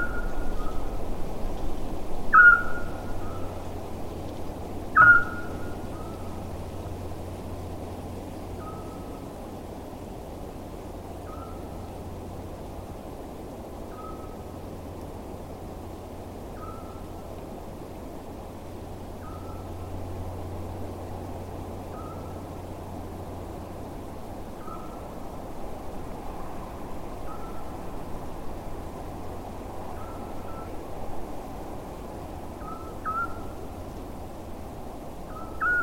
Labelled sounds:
Eurasian Scops Owl (Otus scops)
- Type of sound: song